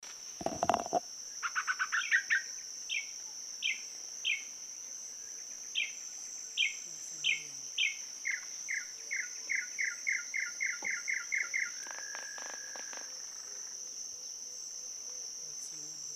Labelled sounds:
White-winged Swamp Warbler (Bradypterus carpalis)
- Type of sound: song
- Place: Bigodi Swamp, southeast of Kibale NP, Bunyoro, Uganda
- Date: 2010-06-23 17:50
- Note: note the whirr-sound of the wings at the end of the song